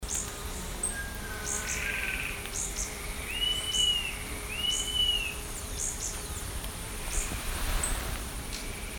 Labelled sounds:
Spectacled Tyrannulet (Zimmerius improbus)
- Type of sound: song
- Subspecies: tamae
- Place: Cesar, Manaure, Serranía del Perijá, arriba de El Cinco, Colombia
- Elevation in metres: 2400
- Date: 2016-08-10 09:00
- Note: This voice for Zimmerius improbus (Spcious/Venezuelan Tyrannulet) in Perijá is completely different from what I know from the Santa Marta Mountains in Colombia but closer to the improbus recordings from Venezuela here in XC. Here in Perijá it had always double notes... the new Proaves book says ssp. nov. for Perijá.... ????